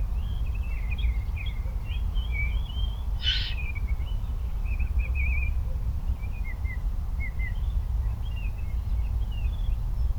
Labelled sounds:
Eurasian Eagle-Owl (Bubo bubo)
- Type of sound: begging call